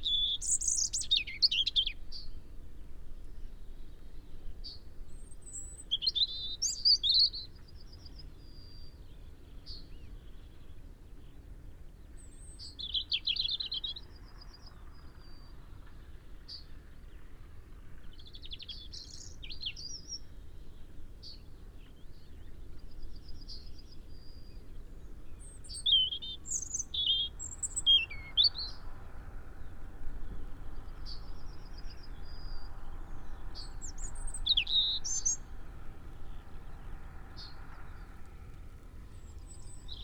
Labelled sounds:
European Robin (Erithacus rubecula)
- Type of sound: song